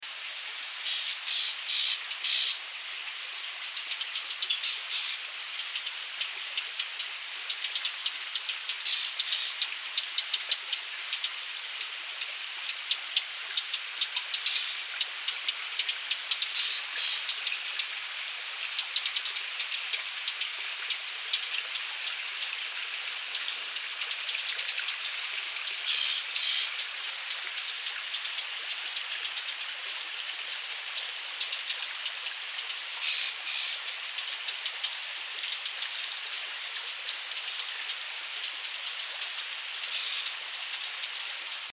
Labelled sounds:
Riverside Wren (Cantorchilus semibadius)
- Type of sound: call
- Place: Esquinas lodge, Piedras Blancas NP, Puntarenas, Costa Rica
- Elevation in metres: 260
- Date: 2016-12-12 13:19